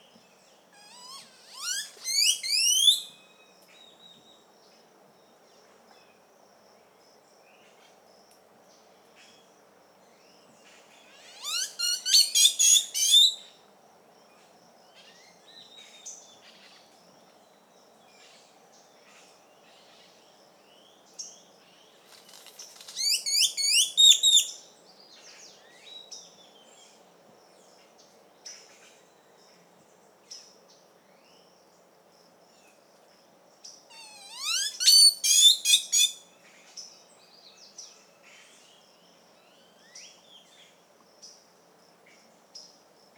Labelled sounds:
Great-tailed Grackle (Quiscalus mexicanus)
- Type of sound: song